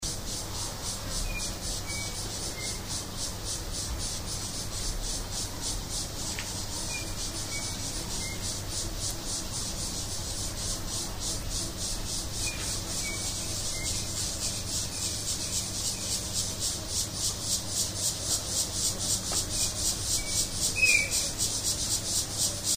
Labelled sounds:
Chinspot Batis (Batis molitor)
- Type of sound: call
- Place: Hoedspruit, South Africa
- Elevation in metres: 523
- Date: 2009-01-24 06:00
- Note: Crickets